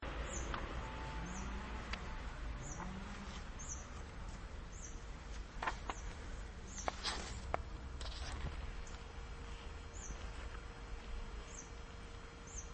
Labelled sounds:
Hawfinch (Coccothraustes coccothraustes)
- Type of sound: call
- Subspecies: coccothraustes
- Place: Gmina Kęty (near Kęty), Powiat oświęcimski, Małopolskie, Poland
- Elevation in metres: 280
- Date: 2022-02-15 13:40